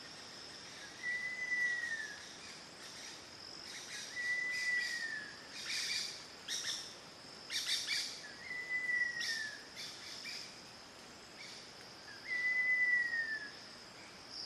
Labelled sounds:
Cinnamon Attila (Attila cinnamomeus)
- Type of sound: song
- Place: Trilha do rio - Flona de Carajás - Parauapebas, Pará, Brazil
- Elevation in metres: 150
- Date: 2023-09-07 9:55